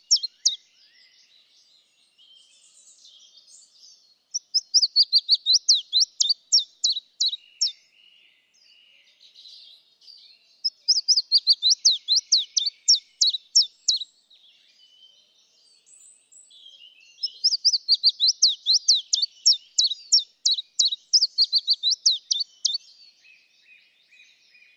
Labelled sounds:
Common Chiffchaff (Phylloscopus collybita)